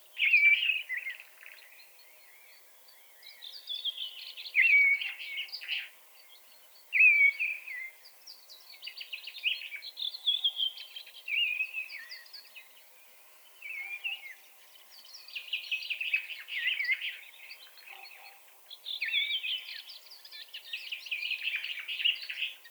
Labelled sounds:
Mistle Thrush (Turdus viscivorus)
- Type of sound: song